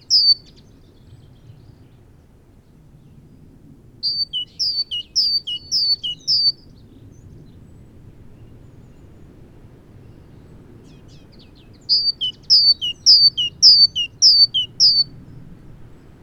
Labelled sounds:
Great Tit (Parus major)
- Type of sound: song